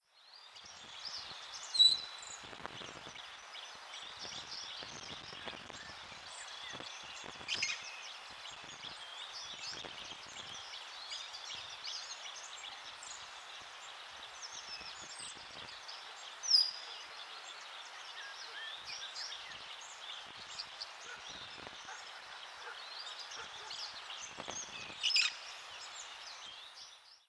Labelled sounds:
Red-fronted Parrot (Poicephalus gulielmi)
- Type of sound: call
- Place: Mount Kenya Forest, Mount Kenya Forest, Kirinyaga County, Kenya
- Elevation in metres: 2100
- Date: 2020-02-08 05:30